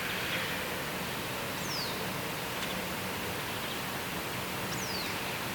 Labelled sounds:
Common Reed Bunting (Emberiza schoeniclus)
- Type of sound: call, flight call, nocturnal flight call
- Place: Stockholm, Stockholm Municipality, Stockholms län, Sweden
- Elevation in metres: 40
- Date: 2021-05-22 04:06